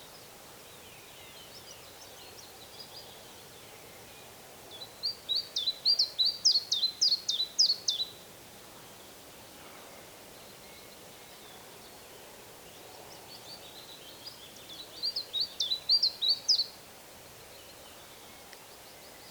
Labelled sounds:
Common Chiffchaff (Phylloscopus collybita)
- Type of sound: song